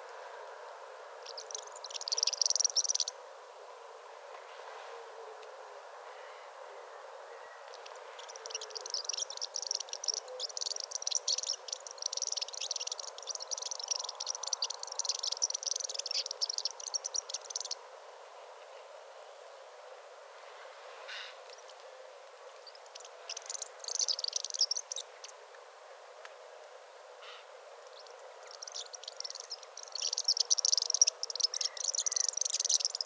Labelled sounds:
Common Grasshopper Warbler (Locustella naevia)